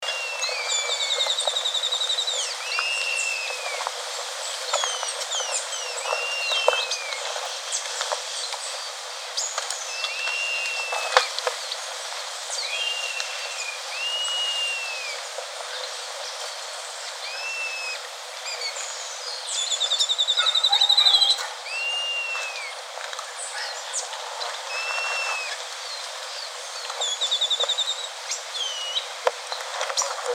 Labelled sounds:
Cinnamon Becard (Pachyramphus cinnamomeus)
- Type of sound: song
- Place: Pichincha, Ecuador
- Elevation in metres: 170
- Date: 2014-07-02 11:30